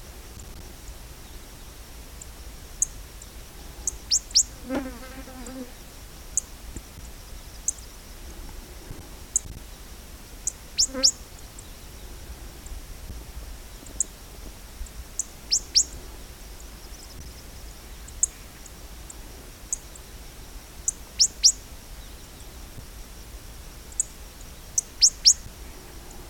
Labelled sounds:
Pampa Finch (Embernagra platensis)
- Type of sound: call